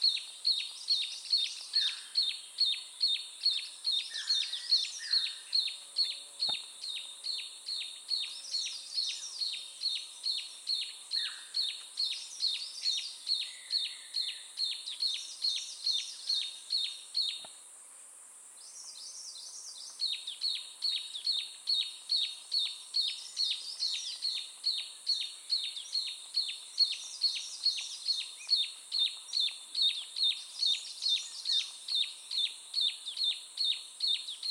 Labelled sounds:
Hill Prinia (Prinia superciliaris)
- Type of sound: song
- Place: Doi Lang, Fang District, Chiang Mai, Thailand
- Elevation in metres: 1600
- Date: 2020-02-25 09:00